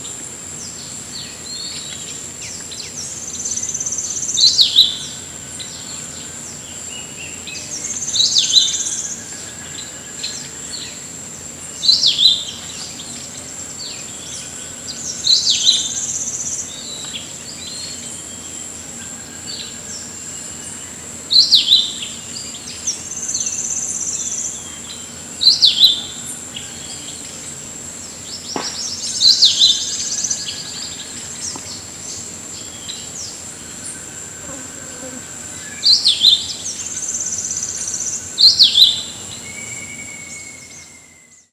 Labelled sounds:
Grey-mantled Wren (Odontorchilus branickii)
- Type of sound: song